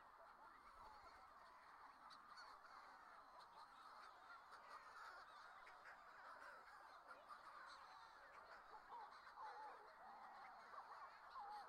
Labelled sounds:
Manx Shearwater (Puffinus puffinus)
- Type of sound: call